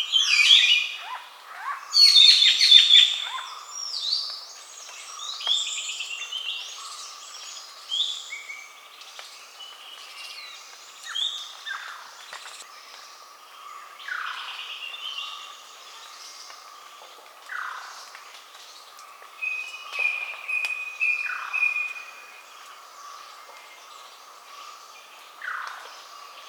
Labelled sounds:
Greater Racket-tailed Drongo (Dicrurus paradiseus)
- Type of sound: song